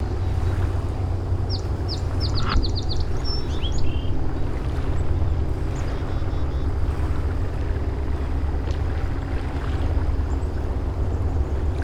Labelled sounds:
Song Sparrow (Melospiza melodia)
- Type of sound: song
- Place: Gladstone Bay Campground (near Gladstone), Delta County, Michigan, United States
- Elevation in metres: 180
- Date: 2021-10-11 10:00
- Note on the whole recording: Bird in bare shrub among tall cattails, not visible to me from where I stood on the boardwalk. Chickadee in tree beyond the marsh. Thunderstorms earlier in the day, still overcast, but lake calm. Boat engine can be heard faintly. Surprised by its song, since others of its species have not been singing lately. Recording unmodified except for cutting edges and amplifying to normalize (not filtered)